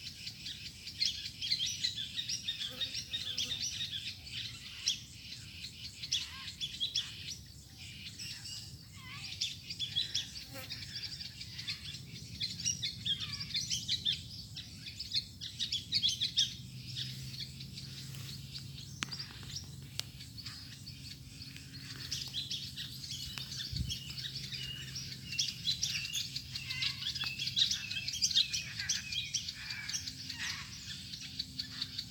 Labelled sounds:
Bar-breasted Honeyeater (Ramsayornis fasciatus)
- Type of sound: call